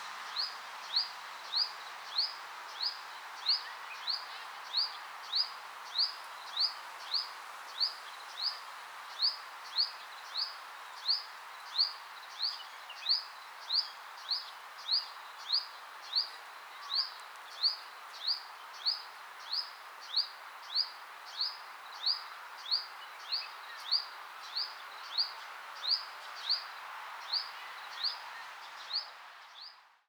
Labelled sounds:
Purple Sunbird (Cinnyris asiaticus)
- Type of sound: call